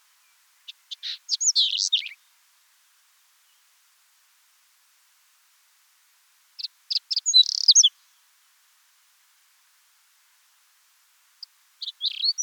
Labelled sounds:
Whinchat (Saxicola rubetra)
- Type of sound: song